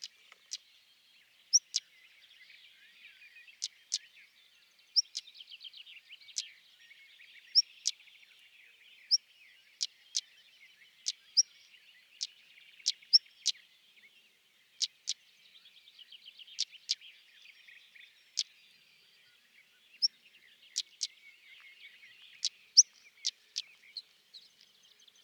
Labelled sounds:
European Stonechat (Saxicola rubicola)
- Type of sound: alarm call, call
- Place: Arrondissement de Montbard (near Chassey), Côte-d'Or, Bourgogne-Franche-Comté, France
- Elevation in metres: 320
- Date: 2023-05-21 09:00